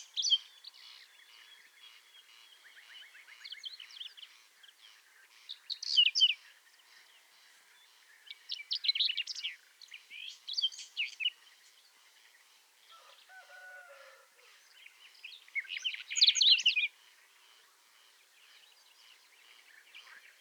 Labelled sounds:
Whinchat (Saxicola rubetra)
- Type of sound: song